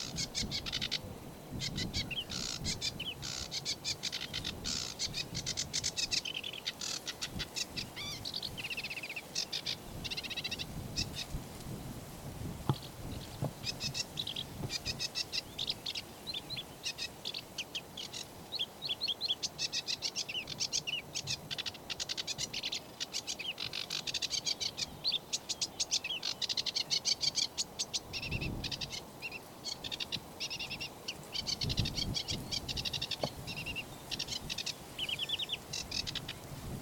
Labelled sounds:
Sedge Warbler (Acrocephalus schoenobaenus)
- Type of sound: song